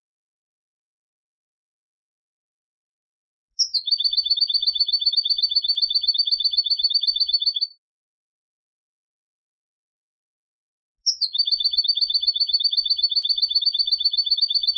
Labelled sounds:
European Goldfinch (Carduelis carduelis)
- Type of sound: song